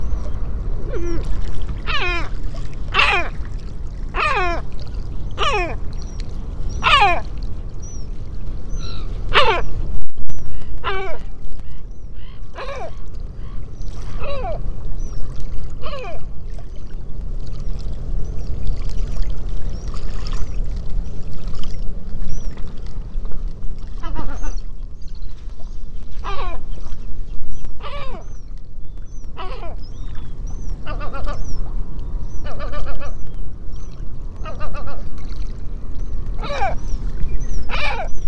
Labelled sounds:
Great Black-backed Gull (Larus marinus)
- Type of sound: flight call
- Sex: female
- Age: adult
- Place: Glendale, County Wexford, Ireland
- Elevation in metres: 0
- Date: 2022-08-14 17:00